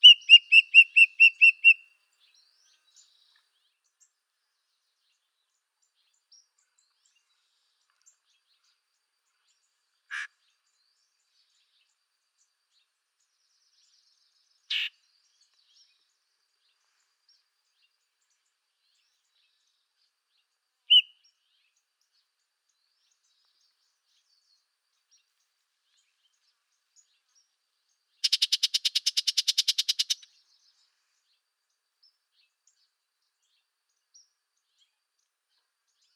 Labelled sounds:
Yellow-breasted Chat (Icteria virens)
- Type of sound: song